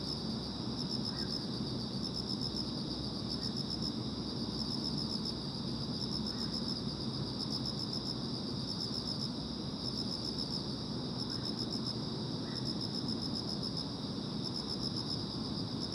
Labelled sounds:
Black-crowned Night Heron (Nycticorax nycticorax)